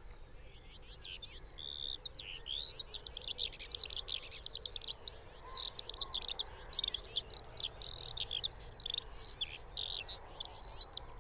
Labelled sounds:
Eurasian Skylark (Alauda arvensis)
- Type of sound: song